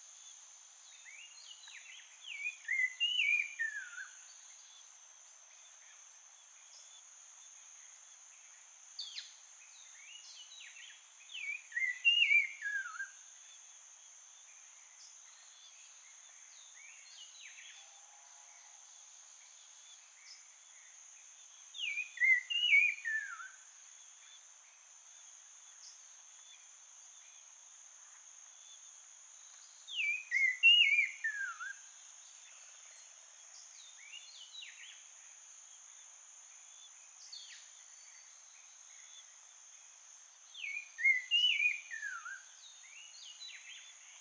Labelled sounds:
Nava's Wren (Hylorchilus navai)
- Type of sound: song